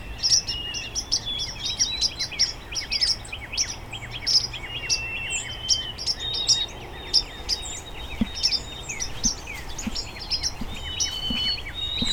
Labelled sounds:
White-throated Sparrow (Zonotrichia albicollis)